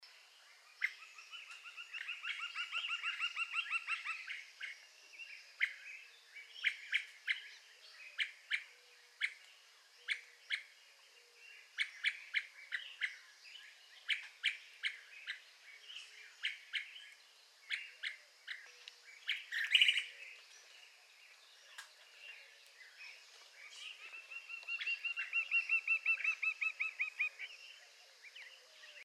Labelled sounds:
Lineated Woodpecker (Dryocopus lineatus)
- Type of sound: song
- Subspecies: scapularis
- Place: Cañón Cieneguilla, Alamos, Sonora, MX, Mexico
- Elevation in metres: 400
- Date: 2018-07-22 05:35